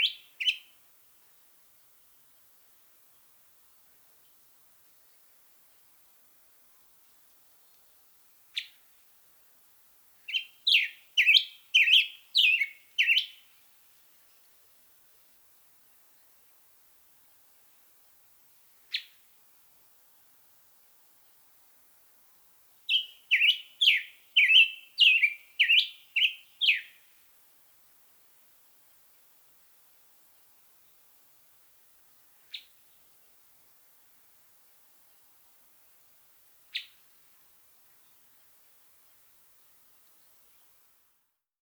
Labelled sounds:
Hepatic Tanager (Piranga hepatica)